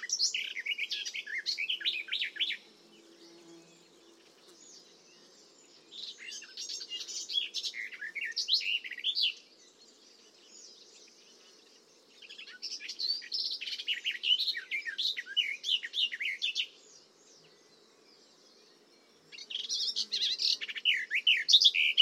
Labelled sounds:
Garden Warbler (Sylvia borin)